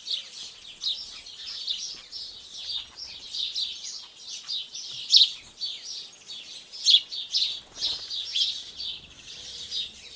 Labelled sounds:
House Sparrow (Passer domesticus)